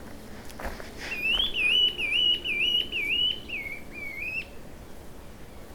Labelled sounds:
Rufous-bellied Thrush (Turdus rufiventris)
- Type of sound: different song
- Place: Victoria, Entre Ríos, Argentina
- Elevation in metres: 10
- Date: 2022-10-16 12:01
- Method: in the hand
- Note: Individuo a metros del Rio Paraná sobre un bosque de Salix humboltiana y Tessaria integrifolia principalmente